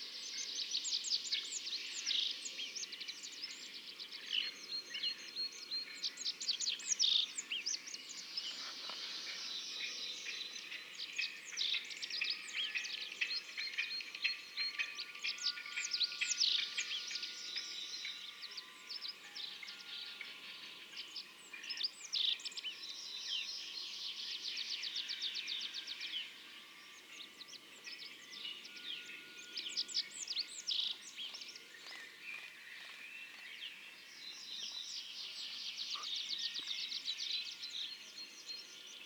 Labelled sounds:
Rock Partridge (Alectoris graeca)
- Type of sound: subsong